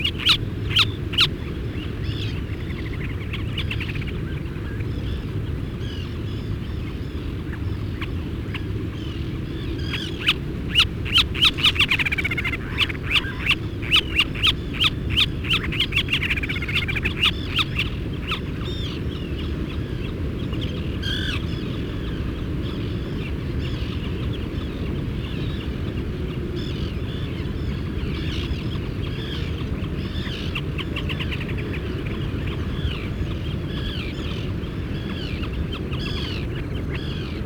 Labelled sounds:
Semipalmated Plover (Charadrius semipalmatus)
- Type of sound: call
- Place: Chatham, Barnstable County, Massachusetts, United States
- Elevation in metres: 0
- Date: 2001-08-16